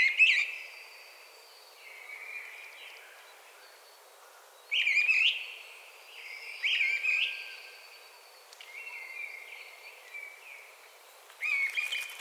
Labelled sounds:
Mistle Thrush (Turdus viscivorus)
- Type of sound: song